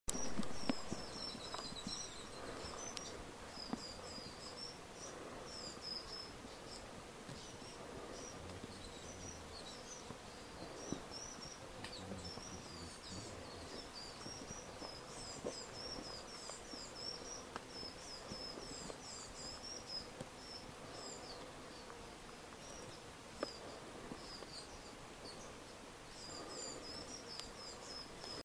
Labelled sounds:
Reunion Grey White-eye (Zosterops borbonicus)
- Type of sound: call
- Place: La Roche Ecrite trail, France
- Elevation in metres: 2000
- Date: 2013-12-02 10:30
- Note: Note this is in Reunion, not metro-France! The calls are rather different to those of Mauritius Grey White-eye, these are perhaps involving a juvenile bird as they are not the more typical series